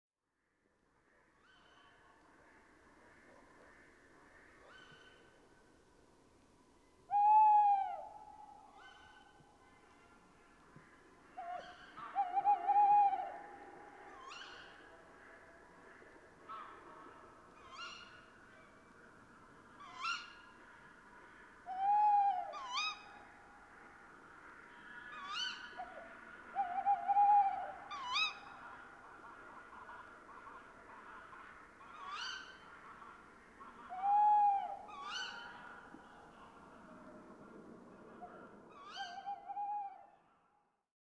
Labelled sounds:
Tawny Owl (Strix aluco)
- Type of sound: call, song
- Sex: female, male
- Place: Ryholm, Västergötland, Sweden
- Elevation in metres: 90
- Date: 2016-04-01 21:02